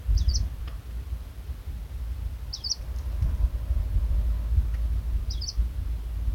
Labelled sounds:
Hume's Leaf Warbler (Phylloscopus humei)
- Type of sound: call
- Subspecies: humei
- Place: aux Baux (near Bédoin), Vaucluse, Provence-Alpes-Côte d'Azur, France
- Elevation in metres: 360
- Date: 2023-01-01 12:00